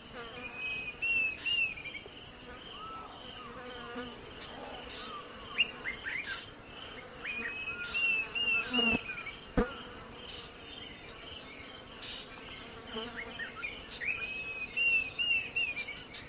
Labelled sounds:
Diederik Cuckoo (Chrysococcyx caprius)
- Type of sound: song